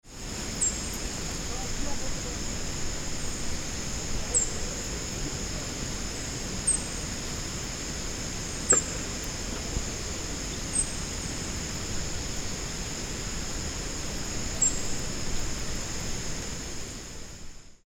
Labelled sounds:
Red Myzomela (Myzomela cruentata)
- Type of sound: call
- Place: Carrington Headwaters, Western Province, Papua New Guinea
- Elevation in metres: 950
- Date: 2008-02-19 13:30